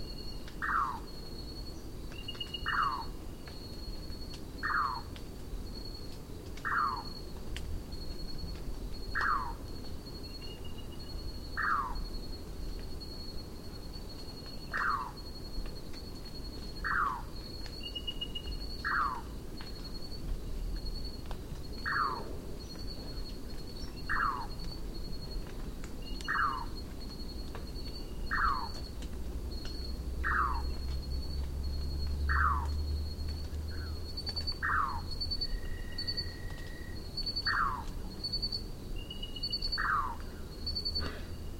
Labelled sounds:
Eared Poorwill (Nyctiphrynus mcleodii)
- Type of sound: song